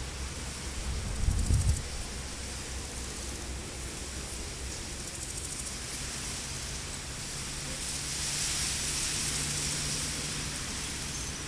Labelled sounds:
Chrysochraon dispar
- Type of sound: calling song